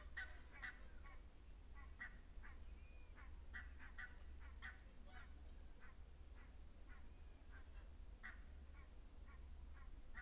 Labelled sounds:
Barnacle Goose (Branta leucopsis)